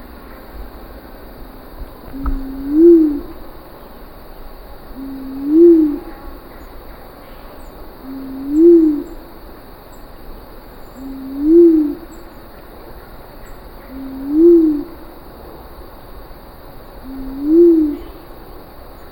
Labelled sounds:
Red-naped Fruit Dove (Ptilinopus dohertyi)
- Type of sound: song
- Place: Sumba - forest patch km 51, Indonesia
- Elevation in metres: 650
- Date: 2015-07-07 10:30